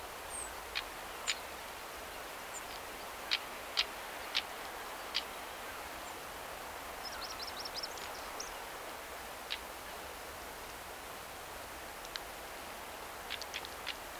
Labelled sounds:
European Stonechat (Saxicola rubicola)
- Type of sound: call
- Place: Ushant Airport (near Ushant), Finistere, Brittany, France
- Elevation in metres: 40
- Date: 2021-11-09 09:00